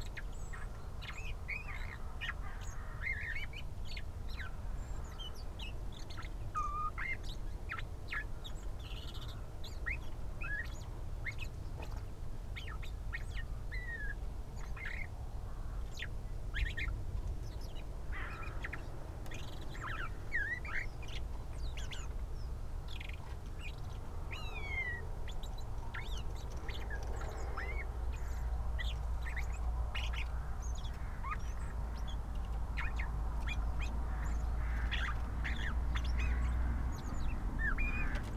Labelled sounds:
Common Blackbird (Turdus merula)